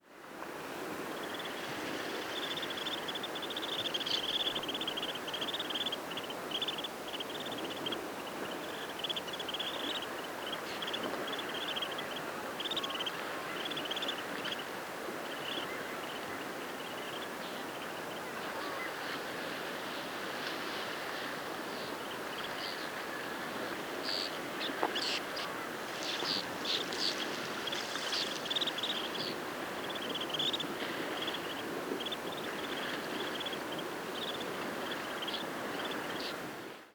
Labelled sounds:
Snow Bunting (Plectrophenax nivalis)
- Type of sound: flight call
- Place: Sääre, Saaremaa Parish, Saare maakond, Estonia
- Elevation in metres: 0
- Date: 2023-10-24 10:30